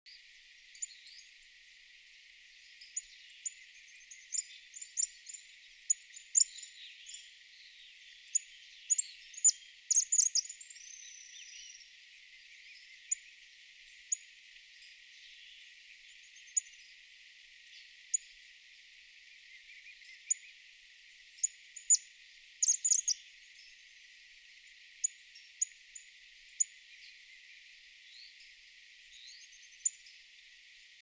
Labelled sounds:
Cattle Tyrant (Machetornis rixosa)
- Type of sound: song
- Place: São José dos Campos-São Paulo, Brazil
- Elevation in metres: 1500
- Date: 2011-06-20 07:00